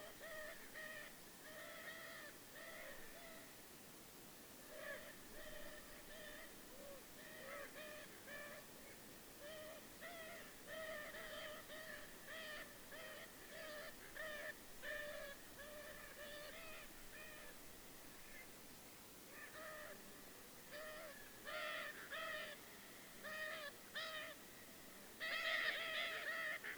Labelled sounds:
Lear's Macaw (Anodorhynchus leari)
- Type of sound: call